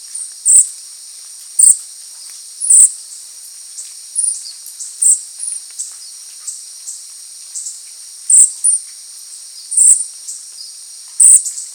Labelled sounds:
Orange-bellied Flowerpecker (Dicaeum trigonostigma)